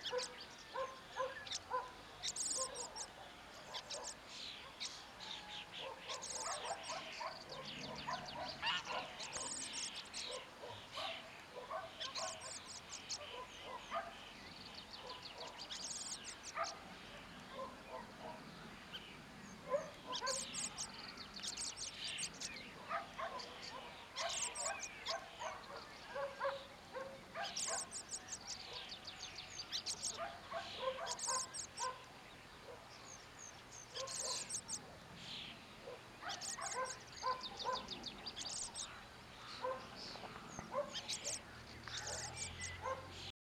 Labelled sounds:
Fieldfare (Turdus pilaris)
- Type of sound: begging call